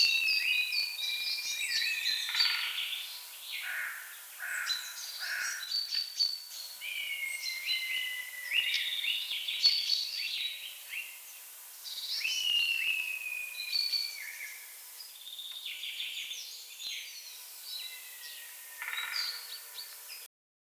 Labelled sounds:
Red Kite (Milvus milvus)
- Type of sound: call
- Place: field forest Hagenheim N, Hofstetten, Landsberg/Lech, Oberbayern, Bayern, Germany
- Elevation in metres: 700
- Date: 2021-03-07 09:04
- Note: Very long whistles on its lekking area which go straight through the morning songs of the little birds. Sawn later, when flying from forest to field